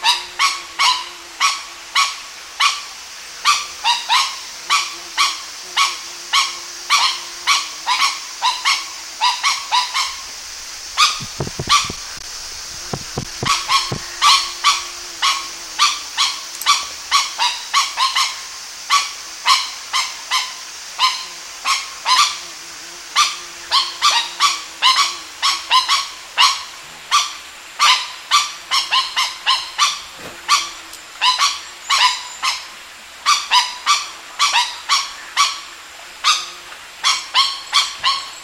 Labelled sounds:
Halmahera Paradise-crow (Lycocorax pyrrhopterus)
- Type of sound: call